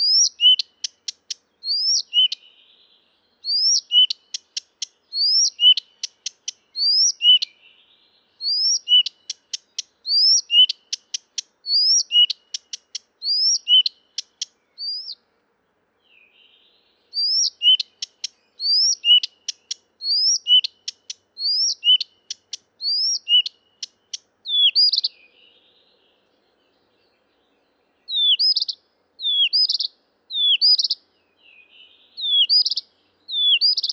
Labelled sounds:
Blyth's Reed Warbler (Acrocephalus dumetorum)
- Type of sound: song